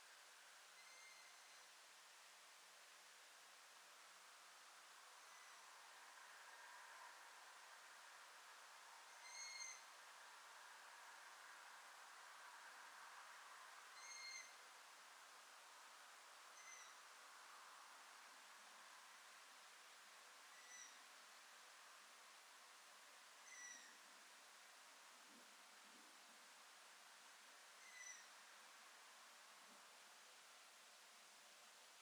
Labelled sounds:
Long-eared Owl (Asio otus)
- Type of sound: call